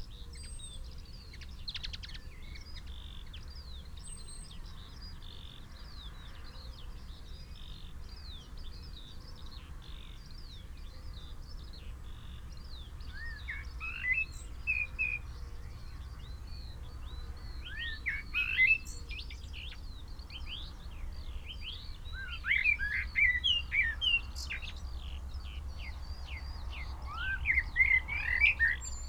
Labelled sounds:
Common Blackbird (Turdus merula)